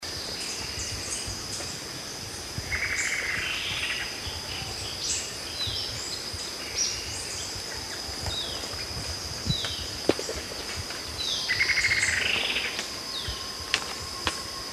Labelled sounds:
Rusty-winged Antwren (Herpsilochmus frater)
- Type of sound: song
- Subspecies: frater
- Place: Napo: Napo Galeras, Ecuador
- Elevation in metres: 1175
- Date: 2005-04-02 07:20